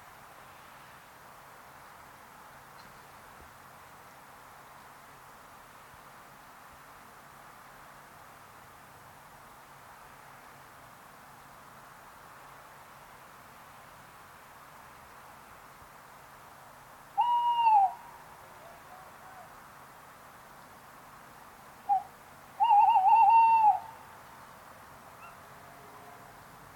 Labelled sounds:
Tawny Owl (Strix aluco)